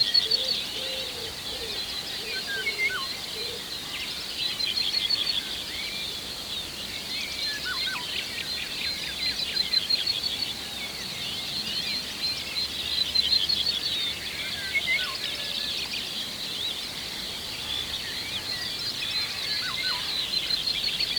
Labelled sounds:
Eurasian Golden Oriole (Oriolus oriolus)